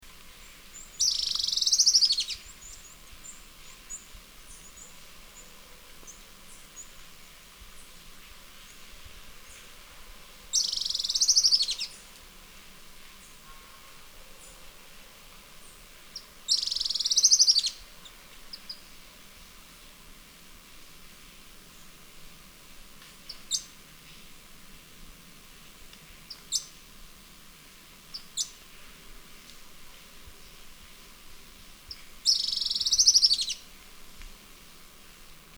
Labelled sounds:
Southern Bristle Tyrant (Pogonotriccus eximius)
- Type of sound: call, song
- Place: São Paulo, Guarulhos, São Paulo, Brazil
- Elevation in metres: 800
- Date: 2018-07-11 10:00